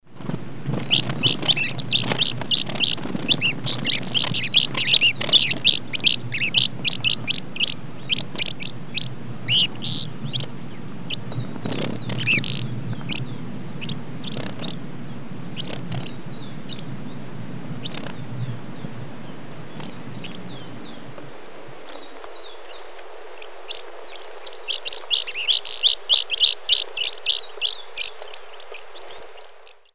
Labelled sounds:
Yellow-billed Tit-Tyrant (Anairetes flavirostris)
- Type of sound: song
- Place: Punta Tombo, Chubut, Argentina
- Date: 1993-11-23